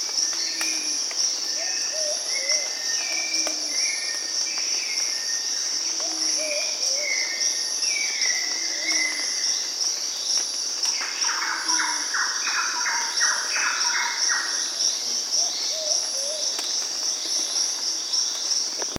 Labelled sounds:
Ruddy Quail-Dove (Geotrygon montana)
- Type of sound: song